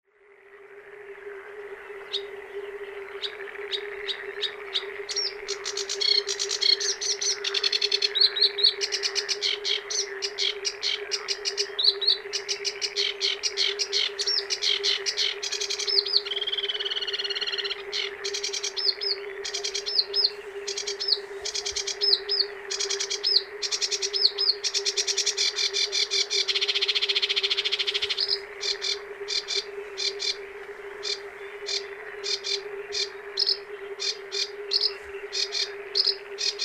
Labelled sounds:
Sedge Warbler (Acrocephalus schoenobaenus)
- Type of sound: song
- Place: Dojlidy Ponds, Białystok, Podlaskie Voivodeship, Poland
- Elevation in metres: 140
- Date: 2017-06-04 00:00
- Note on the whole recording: habitat: urban fish ponds Fire-bellied toad (bombina bombina) and green frogs (Pelophylax esculentus complex) chorus in background